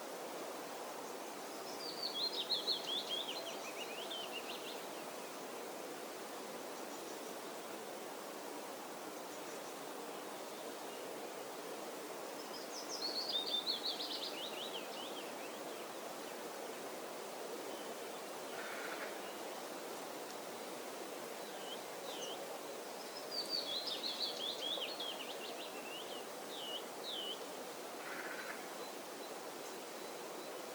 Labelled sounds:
Eurasian Blackcap (Sylvia atricapilla)